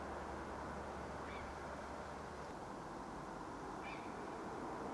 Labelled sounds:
Grey Heron (Ardea cinerea)
- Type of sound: call, flight call, nocturnal flight call
- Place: Sainte-Feyre, Creuse, Nouvelle-Aquitaine, France
- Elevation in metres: 440
- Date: 2020-07-27 05:33